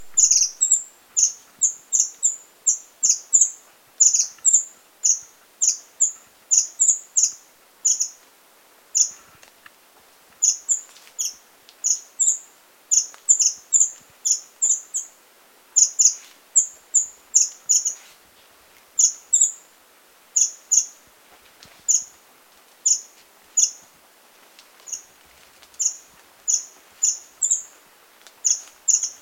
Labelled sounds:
Fire-tailed Myzornis (Myzornis pyrrhoura)
- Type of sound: call
- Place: Lower Mandala road, Arrunachal Pradesh, India
- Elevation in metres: 2400
- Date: 2017-02-27 11:30